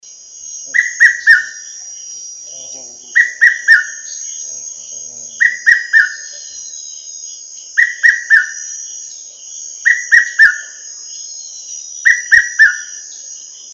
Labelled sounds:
Red-chested Cuckoo (Cuculus solitarius)
- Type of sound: call
- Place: South Luangwa National Park Home, Zambia
- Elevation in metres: 510
- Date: 2004-11-19 17:00